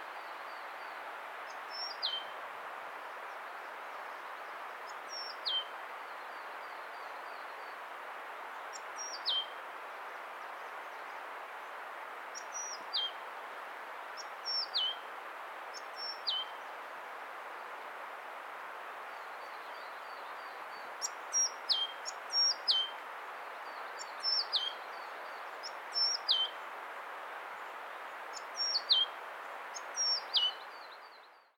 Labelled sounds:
Rufous-naped Tit (Periparus rufonuchalis)
- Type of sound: song